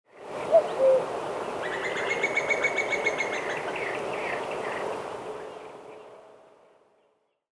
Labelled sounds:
Common Cuckoo (Cuculus canorus)
- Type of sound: call
- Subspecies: canorus
- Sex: female, male
- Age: adult
- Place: Kraków, Kraków, Małopolskie, Poland
- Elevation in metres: 200
- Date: 2022-06-19 20:00